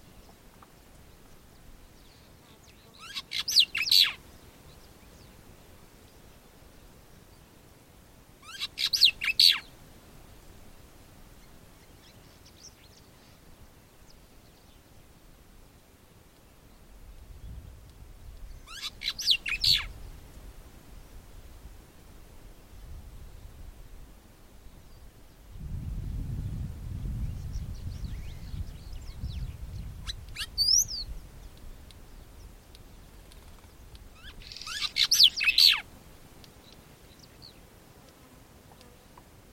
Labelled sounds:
Donaldson Smith's Sparrow-Weaver (Plocepasser donaldsoni)
- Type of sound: song